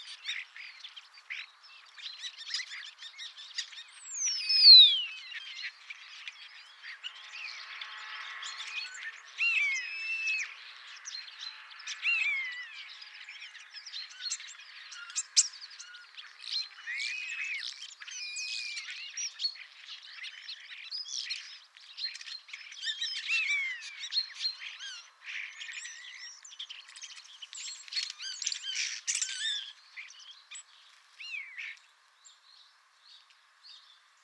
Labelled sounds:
Common Starling (Sturnus vulgaris)